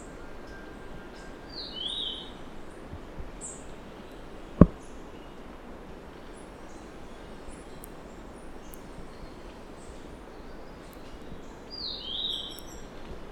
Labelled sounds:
Tepui Vireo (Vireo sclateri)
- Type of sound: song